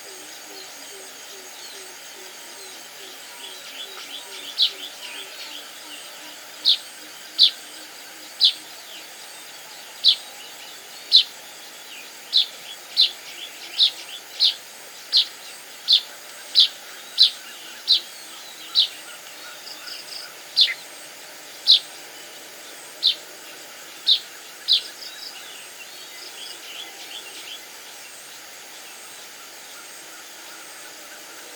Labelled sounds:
Baya Weaver (Ploceus philippinus)
- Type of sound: call